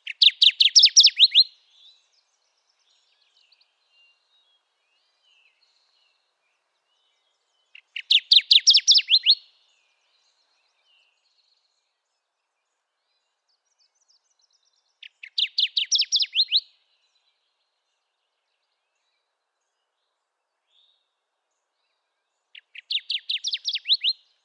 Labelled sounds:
Kirtland's Warbler (Setophaga kirtlandii)
- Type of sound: song